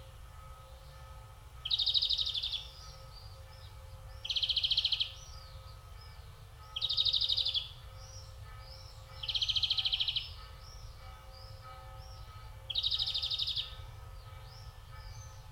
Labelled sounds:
European Greenfinch (Chloris chloris)
- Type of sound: song